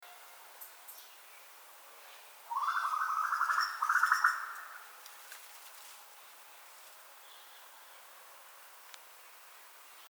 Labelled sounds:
Asian Koel (Eudynamys scolopaceus)
- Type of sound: call
- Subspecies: scolopaceus
- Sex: female
- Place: Rajkot, Rajkot, Gujarat, India
- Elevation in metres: 140
- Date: 2018-11-25 10:30